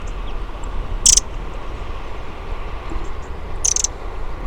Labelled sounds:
Eurasian Wren (Troglodytes troglodytes)
- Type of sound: call
- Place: Carolles, Manche, Normandie, France
- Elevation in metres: 50
- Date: 2021-10-18 08:30